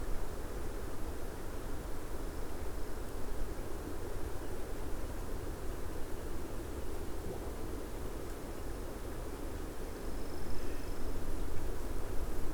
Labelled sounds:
Common Grasshopper Warbler (Locustella naevia)
- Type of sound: song